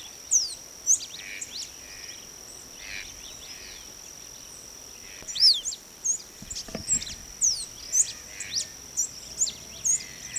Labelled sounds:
Grey-throated Warbling Finch (Microspingus cabanisi)
- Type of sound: song